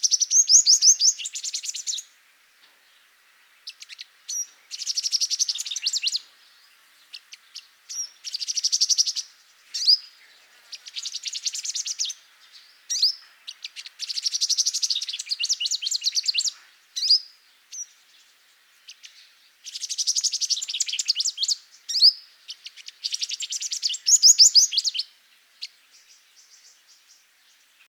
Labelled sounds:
Purple Sunbird (Cinnyris asiaticus)
- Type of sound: song